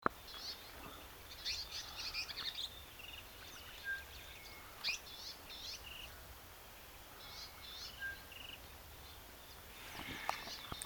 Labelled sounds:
African Paradise Flycatcher (Terpsiphone viridis)
- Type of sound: call
- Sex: male
- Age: adult
- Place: Deelfontein, Vredefort, Free State, South Africa
- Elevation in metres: 1400
- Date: 2022-12-07 08:30